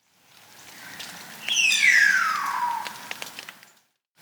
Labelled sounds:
Satin Bowerbird (Ptilonorhynchus violaceus)
- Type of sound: call
- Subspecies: violaceus
- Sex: male
- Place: Royal National Park, New South Wales, Australia
- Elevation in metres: 100
- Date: 2011-12-22 07:00
- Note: descending whistle